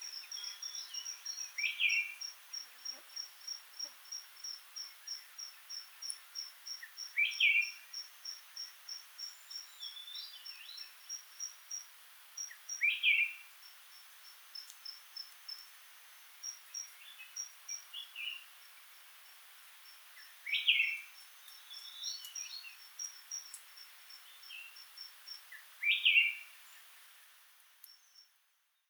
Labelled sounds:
Black-crested Bulbul (Rubigula flaviventris)
- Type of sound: call